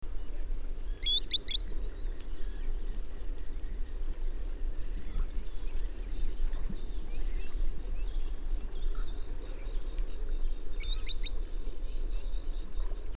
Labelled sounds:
Green Sandpiper (Tringa ochropus)
- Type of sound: call
- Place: Riguldi / Rickul, Lääne-Nigula Parish, Lääne maakond, Estonia
- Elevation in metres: 0
- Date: 2020-07-17 06:00